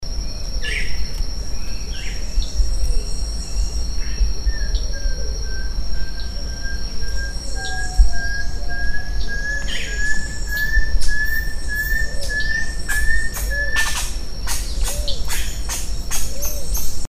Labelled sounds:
Uniform Crake (Amaurolimnas concolor)
- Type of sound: song
- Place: Sítio do Cervo, Miracatú-SP, Brazil
- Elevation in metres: 50
- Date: 2008-11-30
- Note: Responding to playback in marshy area of forest, after being seen with chicks. Brazilian Squirrel comes in at end of song